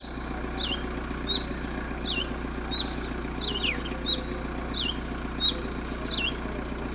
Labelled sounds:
Groundscraper Thrush (Turdus litsitsirupa)
- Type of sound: call
- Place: Agoro Lodge, Adigrat, Tigray, Ethiopia
- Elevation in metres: 2400
- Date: 2018-01-21 07:30
- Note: The bird was perched on the top of a street lamp near the lodge